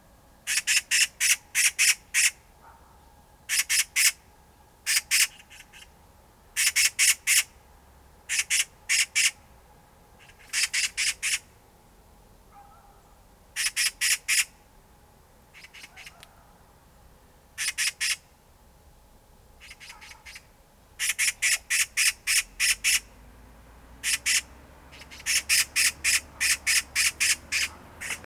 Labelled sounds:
Oriental Magpie (Pica serica)
- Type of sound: call
- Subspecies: serica
- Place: Namsan Park, Seoul, South Korea
- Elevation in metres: 140
- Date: 2017-05-13 08:30